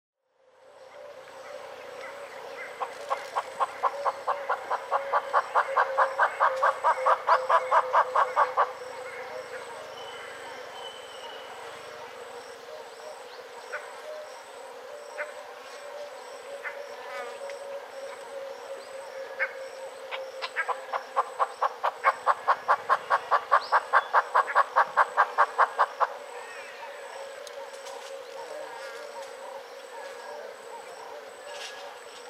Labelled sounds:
Von der Decken's Hornbill (Tockus deckeni)
- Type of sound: song
- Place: Sof Omar, Ethiopia
- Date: 2015-12-11 12:00